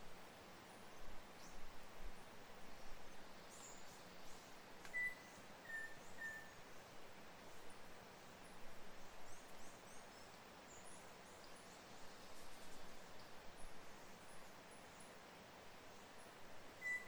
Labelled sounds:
Black-faced Antthrush (Formicarius analis)
- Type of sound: song